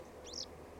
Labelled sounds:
Western Yellow Wagtail (Motacilla flava)
- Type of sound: call
- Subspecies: iberiae
- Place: ميسور, Province de Boulemane, Fès-Meknès, Morocco
- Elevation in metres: 850
- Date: 2019-01-04 09:00